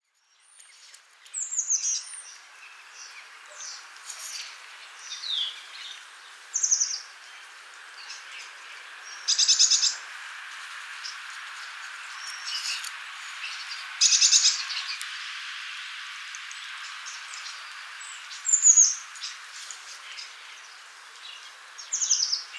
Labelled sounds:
Eurasian Blue Tit (Cyanistes caeruleus)
- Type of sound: call
- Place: Great Britain (near Saint Mellons), Cardiff, Wales, United Kingdom
- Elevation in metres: 10
- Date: 2022-01-09 15:28